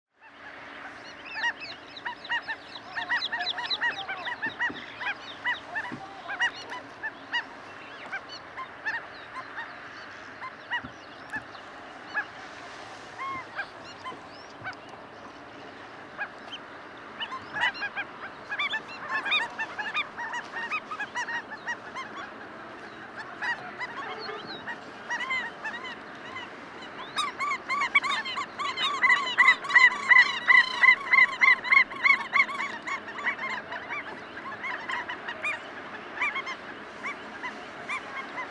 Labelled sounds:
Indian Skimmer (Rynchops albicollis)
- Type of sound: call
- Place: Jaitpur Chambal, Dhaulpur, Madhya Pradesh, India
- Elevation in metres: 120
- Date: 2019-02-18 09:30
- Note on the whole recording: Calls from a group sitting on a small mudflat